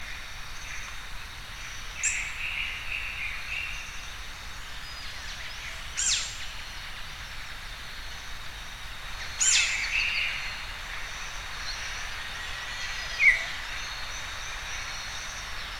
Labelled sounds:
Black-throated Grosbeak (Saltator fuliginosus)
- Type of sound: call
- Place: Boa Nova humid area, Bahia, Brazil
- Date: 2004-02-06 06:15
- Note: ID certainty 90%. (Archiv. tape 308 side B track 21 seq. B)